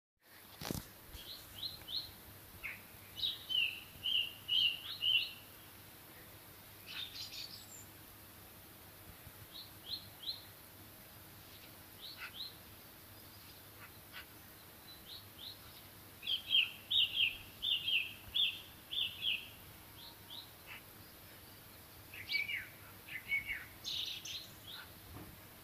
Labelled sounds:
Song Thrush (Turdus philomelos)
- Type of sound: subsong
- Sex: male
- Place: Saint-Quay-Portrieux, Côtes-d'Armor, Bretagne, France
- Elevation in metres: 10
- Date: 2016-04-06